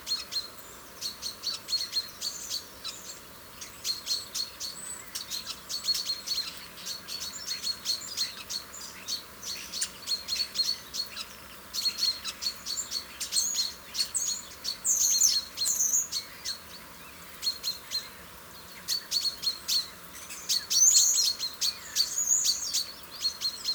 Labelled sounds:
Common Chaffinch (Fringilla coelebs)